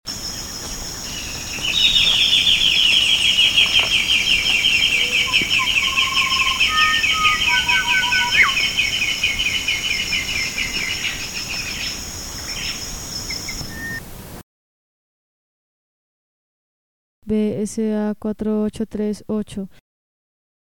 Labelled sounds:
Caribbean Hornero (Furnarius longirostris)
- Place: SFF Los Colorados, Colombia
- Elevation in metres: 300
- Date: 1996-01-08